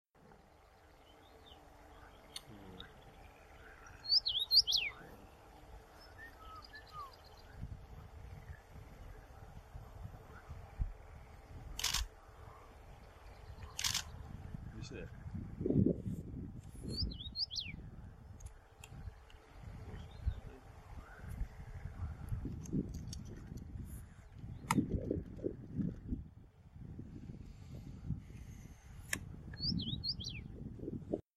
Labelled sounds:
Common Rosefinch (Carpodacus erythrinus)
- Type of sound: song
- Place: Gmina Goniądz, Mońki County, podlaskie, Poland
- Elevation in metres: 110
- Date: 2015-05-22 02:00